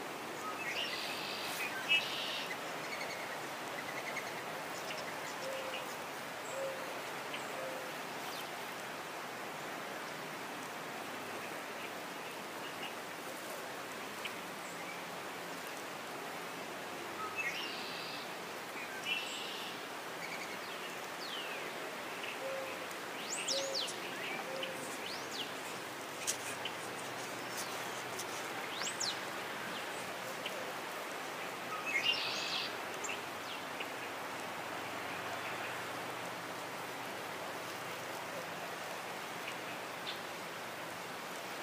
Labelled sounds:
Mourning Dove (Zenaida macroura)
- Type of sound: call
- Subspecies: carolinensis
- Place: Croton Point Park, Croton-on-Hudson, Westchester County, New York, United States
- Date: 2016-02-20 15:00
- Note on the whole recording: Landing on a branch above me